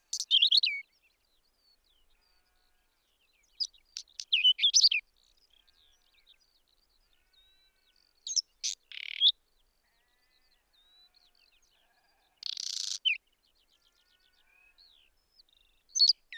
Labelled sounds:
Whinchat (Saxicola rubetra)